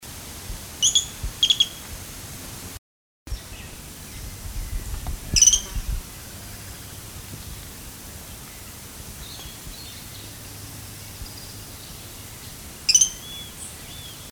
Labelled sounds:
Drab-breasted Bamboo Tyrant (Hemitriccus diops)
- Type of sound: song
- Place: Itatiaia National Park. Rio Maromba trail, Brazil
- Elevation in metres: 2400
- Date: 1997-09-17 10:10